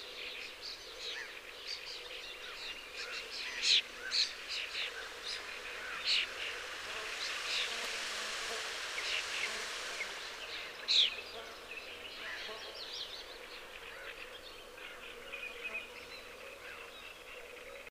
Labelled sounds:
Common Starling (Sturnus vulgaris)
- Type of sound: sound of wings